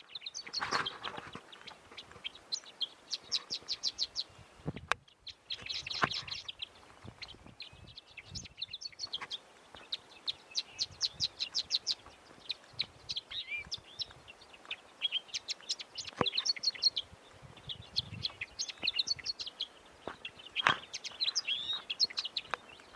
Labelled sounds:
Melodious Lark (Mirafra cheniana)
- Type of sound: song
- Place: Westend, near Jagersfontein rd, Free State, South Africa
- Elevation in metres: 1400
- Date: 2017-10-07 14:00